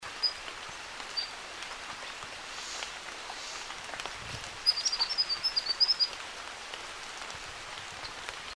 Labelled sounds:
Friendly Fantail (Rhipidura albolimbata)
- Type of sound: song
- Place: Kumul Lodge, Enga province, Papua New Guinea
- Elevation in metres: 2600
- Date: 2009-07-08 11:00